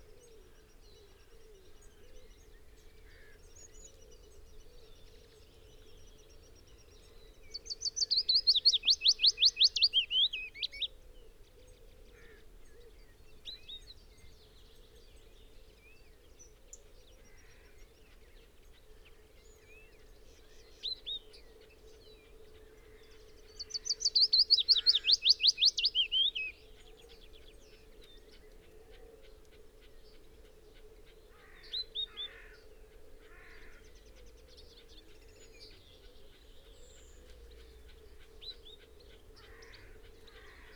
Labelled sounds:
Willow Warbler (Phylloscopus trochilus)
- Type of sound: song